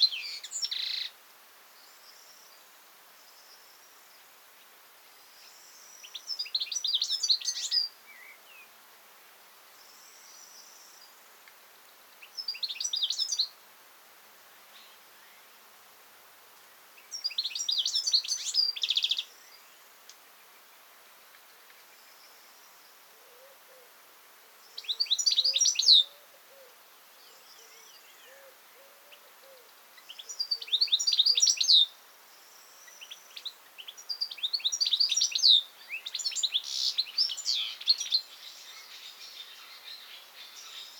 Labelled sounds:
European Goldfinch (Carduelis carduelis)
- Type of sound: song